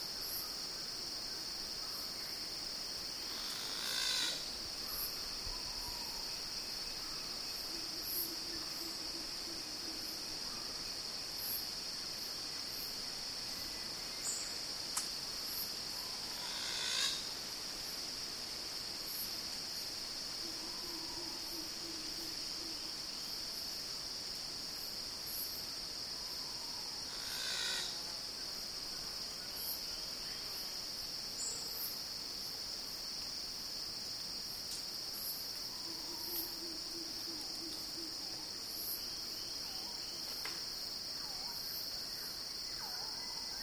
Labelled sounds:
Spangled Drongo (Dicrurus bracteatus)
- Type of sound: call
- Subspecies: morotensis
- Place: East Morotai, Morotai Island, North Maluku, Indonesia
- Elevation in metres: 600
- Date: 2014-07-02 07:22
- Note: in primary forest